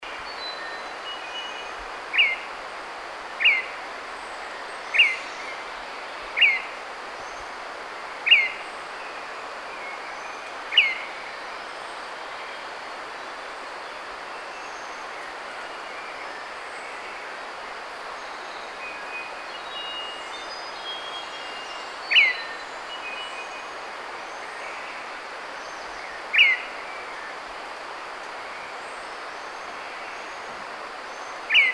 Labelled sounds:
Grey-breasted Wood Wren (Henicorhina leucophrys)
- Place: Corinto, San Pedro Sula, Departamento de Cortés, Honduras
- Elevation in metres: 420
- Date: 2021-05-30 06:00